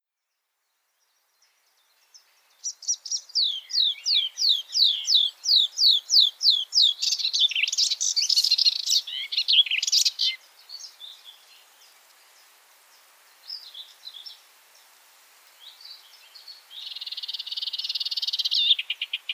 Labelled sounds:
Melodious Warbler (Hippolais polyglotta)
- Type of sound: song
- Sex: male
- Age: adult
- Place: Mill, Mill en Sint Hubert, Noord-Brabant, Netherlands
- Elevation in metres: 10
- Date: 2016-06-08 13:50